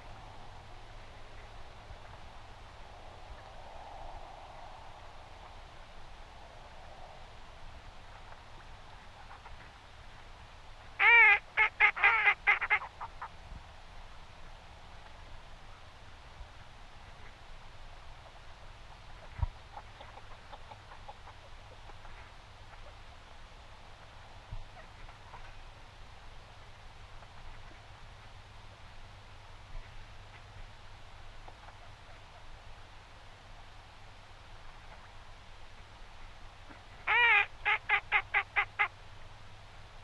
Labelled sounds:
Northern Shoveler (Spatula clypeata)
- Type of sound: call